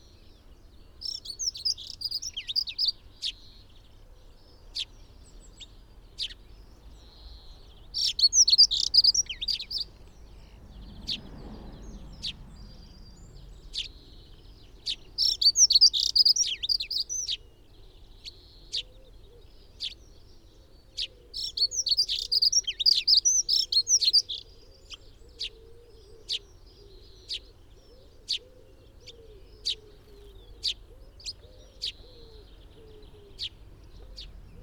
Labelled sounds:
Dunnock (Prunella modularis)
- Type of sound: song